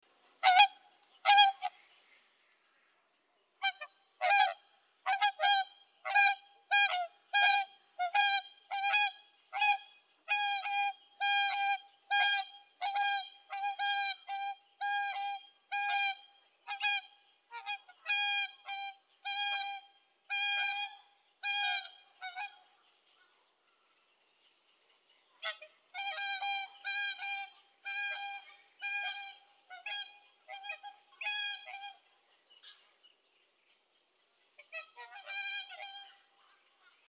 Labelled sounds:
Whooper Swan (Cygnus cygnus)
- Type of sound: call
- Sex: female, male
- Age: adult
- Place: Shanghai Zoo, Shanghai Shi, China
- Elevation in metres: 10
- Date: 2022-07-24 06:46
- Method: in net
- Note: couple duet